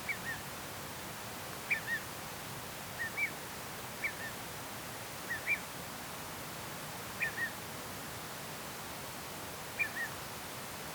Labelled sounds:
Common Redshank (Tringa totanus)
- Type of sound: call
- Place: Luz de Tavira, Tavira, Faro, Portugal
- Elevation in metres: 0
- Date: 2020-01-17 14:23
- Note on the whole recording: Recorder: Zoom H1n. Windscreen: Zoom WSU-1 Editing: Audacity (High-pass filter 1250Hz/6dB, sound normalized to -3dB)